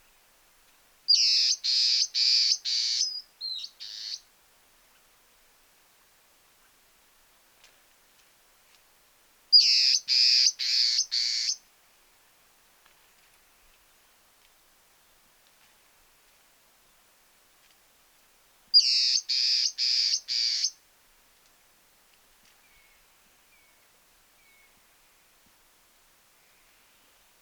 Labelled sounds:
Rufous-tailed Antbird (Drymophila genei)
- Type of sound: song